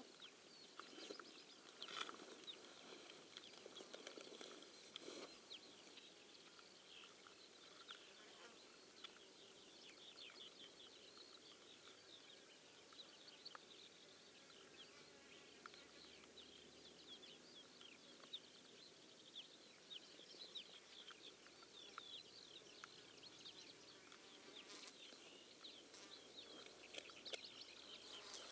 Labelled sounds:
Isabelline Wheatear (Oenanthe isabellina)